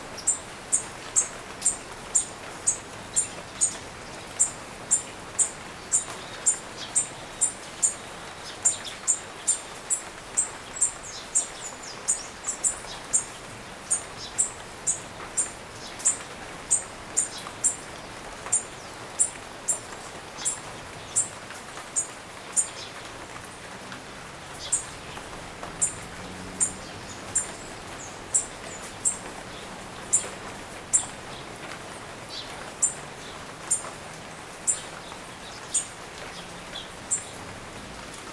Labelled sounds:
Bananaquit (Coereba flaveola)
- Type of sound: call
- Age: adult
- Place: São Sebastião, Praia da Juréia São Paulo-SP Brasil, Brazil
- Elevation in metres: 10
- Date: 2022-09-28 6:29
- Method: in the hand